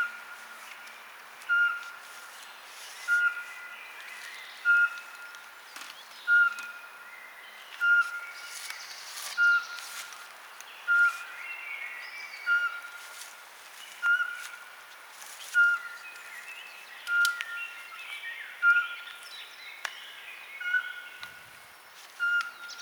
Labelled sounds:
Eurasian Pygmy Owl (Glaucidium passerinum)
- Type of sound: song